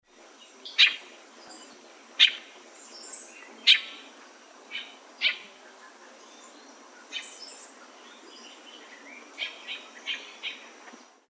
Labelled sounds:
Yellow-throated Leaflove (Atimastillas flavicollis)
- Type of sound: call
- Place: Buhoma, Bwindi Impenetrable Forest, Uganda
- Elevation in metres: 1500
- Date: 2015-03-01 14:54
- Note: One individual featured in XC247367. Habitat: secondary evergreen forest